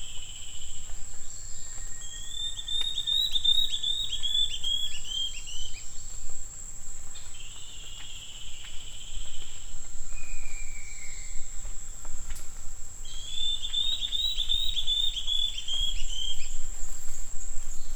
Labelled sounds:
Spotted Antbird (Hylophylax naevioides)
- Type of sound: song